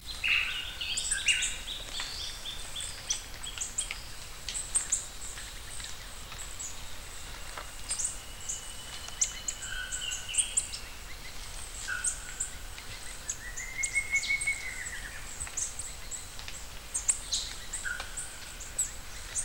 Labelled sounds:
Red-necked Tanager (Tangara cyanocephala)
- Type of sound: call
- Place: Ubatuba - Folha Seca road, Sao Paulo, Brazil
- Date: 2004-07-23 08:00
- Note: ID certainty 100%. (Archiv. tape 323 side A track 10 seq. A)